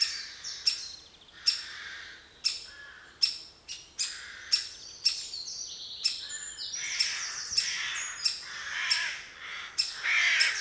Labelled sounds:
Great Spotted Woodpecker (Dendrocopos major)